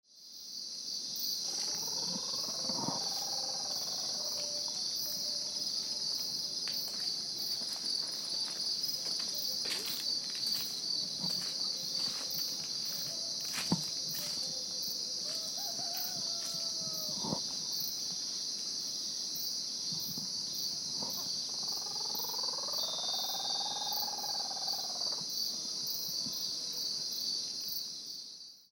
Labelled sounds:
West Peruvian Screech Owl (Megascops roboratus)
- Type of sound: song
- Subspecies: roboratus
- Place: Zumba, Zamora Chinchipe, Ecuador
- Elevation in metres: 1400
- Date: 2016-02-16 06:00